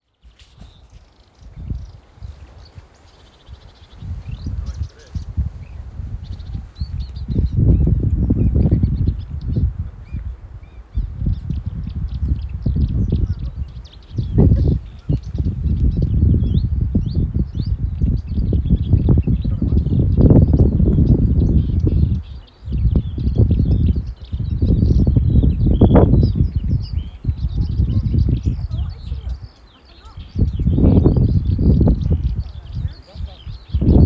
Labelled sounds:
Marsh Warbler (Acrocephalus palustris)
- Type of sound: song
- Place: Spurn Bird Observatory, United Kingdom
- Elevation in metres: 7
- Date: 2023-06-03 11:35